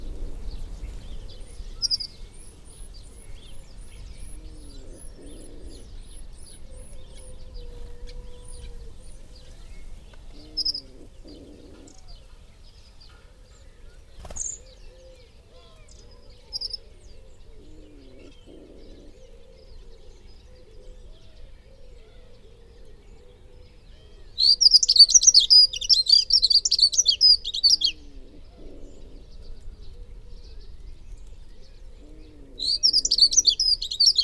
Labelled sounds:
Dunnock (Prunella modularis)
- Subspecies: modularis